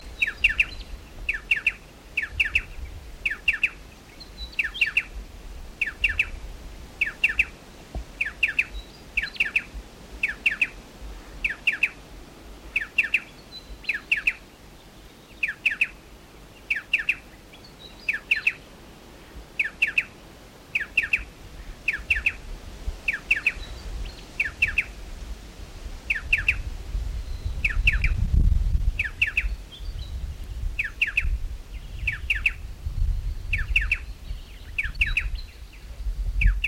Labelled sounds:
Striated Pardalote (Pardalotus striatus)
- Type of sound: song
- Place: 30 km N of Deniliquin, NSW, Australia
- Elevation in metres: 30
- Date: 2000-01-02
- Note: Previously published on AVoCet as AV5390. Certainty: 100%. ID determined by: not specifically indicated; recordist normally sees birds recorded and indicates if any question; familiar. GPS: GeoHack